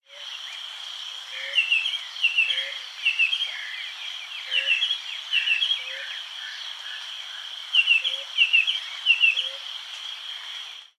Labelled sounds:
Black-and-white Becard (Pachyramphus albogriseus)
- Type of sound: song
- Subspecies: salvini
- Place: Chirinos road, Cajamarca, Peru
- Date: 2007-12-27 06:45
- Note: ID certainty 100%. (Archiv. tape 522 side A track 134 seq. A)